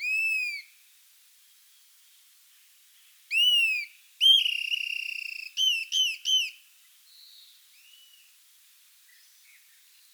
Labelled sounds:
Dusky-capped Flycatcher (Myiarchus tuberculifer)